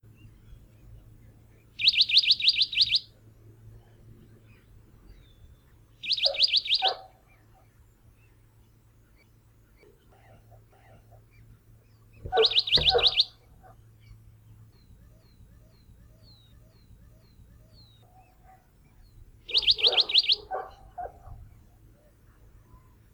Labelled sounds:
Oak Titmouse (Baeolophus inornatus)
- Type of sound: song
- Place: Templeton, San Luis Obispo, California, United States
- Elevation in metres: 260
- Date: 2007-03-18
- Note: Used noise-reduction with Audacity